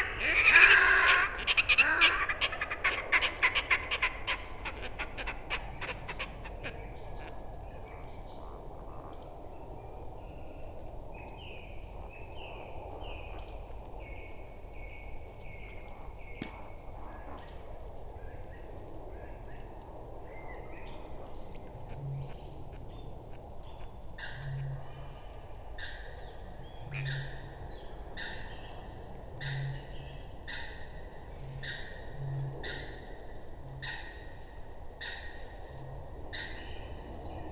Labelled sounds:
Red-necked Grebe (Podiceps grisegena)
- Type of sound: song